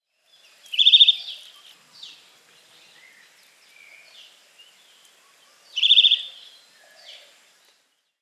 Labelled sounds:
Chestnut-bellied Nuthatch (Sitta cinnamoventris)
- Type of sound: song
- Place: Chitwan (near Ratnanagar), Narayani, Central Region, Nepal
- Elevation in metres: 190
- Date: 2012-03-29 08:00